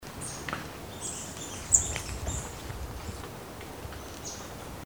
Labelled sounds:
Empress Brilliant (Heliodoxa imperatrix)
- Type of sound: call
- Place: Paz de las Aves, Pichincha, Ecuador
- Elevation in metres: 1900
- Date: 2010-02-12 10:50
- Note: Natural vocalization from a male that was perched, then flew, about 4-5m up inside forest near a mixed-species flock (tanagers and Semnornis)